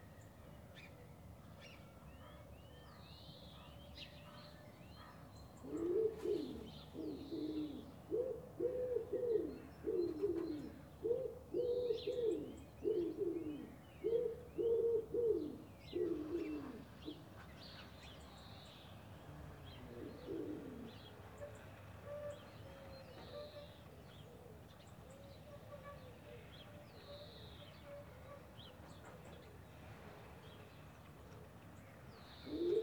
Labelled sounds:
Common Wood Pigeon (Columba palumbus)